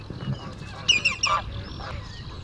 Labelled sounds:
Common Greenshank (Tringa nebularia)
- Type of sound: flight call
- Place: Lexmond, Vijfheerenlanden, Utrecht, Netherlands
- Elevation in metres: 0
- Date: 2021-05-02 08:20